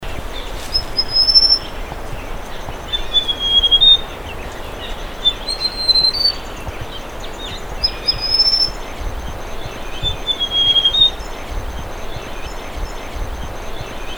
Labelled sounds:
Mountain Tailorbird (Phyllergates cucullatus)
- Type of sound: song
- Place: Lingmethang, Mongar, Bhutan
- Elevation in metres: 650
- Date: 2019-01-28 08:00